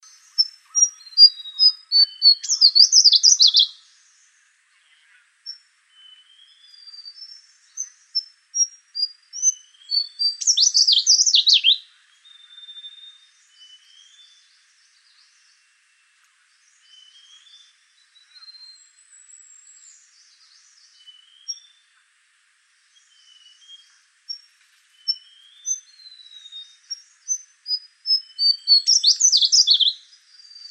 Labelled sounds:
Slaty-bellied Tesia (Tesia olivea)
- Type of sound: song
- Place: Doi Inthanon National Park, Chiang Mai, Thailand
- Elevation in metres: 1600
- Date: 2015-02-21 10:30